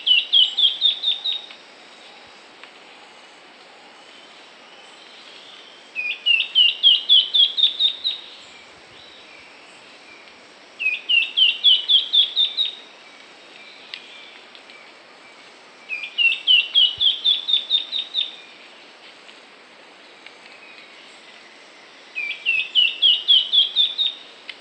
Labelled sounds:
Long-winged Antwren (Myrmotherula longipennis)
- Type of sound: song